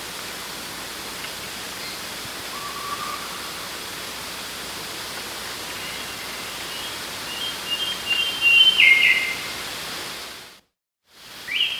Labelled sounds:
Rusty Whistler (Pachycephala hyperythra)
- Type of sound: song